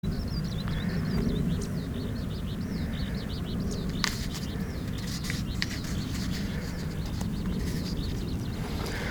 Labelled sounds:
Oriental Skylark (Alauda gulgula)
- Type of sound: song
- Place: Natural Heritage Area Trang, Diên Khánh, Khánh Hòa, Vietnam
- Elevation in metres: 10
- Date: 2016-01-02 09:00